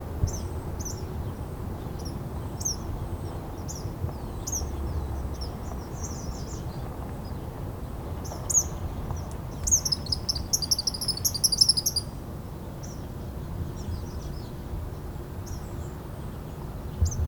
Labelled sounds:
Eastern Kingbird (Tyrannus tyrannus)
- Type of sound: call
- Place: Cut Bank, Glacier County, Montana, United States
- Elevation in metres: 1100
- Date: 2016-08-16 07:01